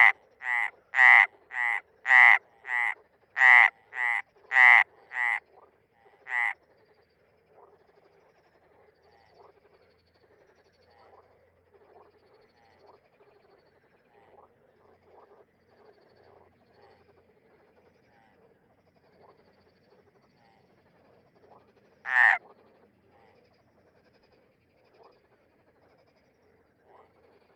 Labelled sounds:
Mediterranean Tree Frog (Hyla meridionalis)
- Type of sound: advertisement call